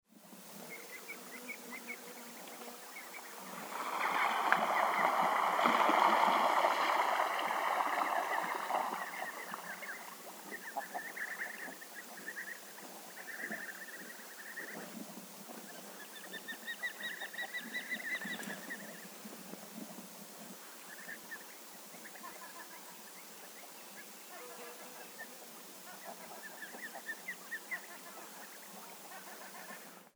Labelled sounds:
Common Eider (Somateria mollissima)
- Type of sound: alarm call, call
- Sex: female
- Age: juvenile
- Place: Baie-des-Rochers, Charlevoix-Est, Québec, Canada
- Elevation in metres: 50
- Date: 2014-06-22 07:28
- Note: One female with twelve chicks. Habitat: rocky shore